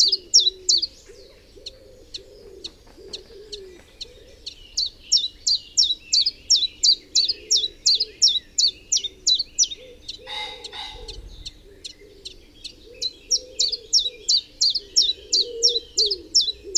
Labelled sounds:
Common Chiffchaff (Phylloscopus collybita)
- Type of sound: song